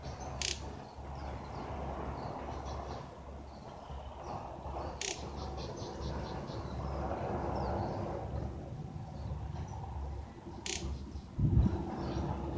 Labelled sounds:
Greater Roadrunner (Geococcyx californianus)
- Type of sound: call
- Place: Yuma East Wetlands, Yuma, Arizona, United States
- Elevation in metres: 40
- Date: 2020-05-18 08:30
- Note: Bill snap